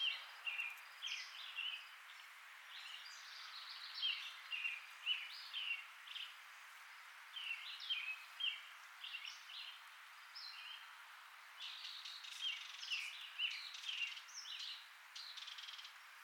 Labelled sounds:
Red-eyed Vireo (Vireo olivaceus)
- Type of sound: song